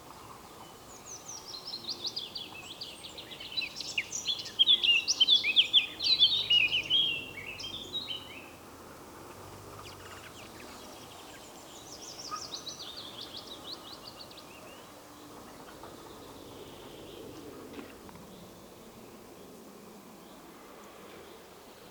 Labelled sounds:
Eurasian Blackcap (Sylvia atricapilla)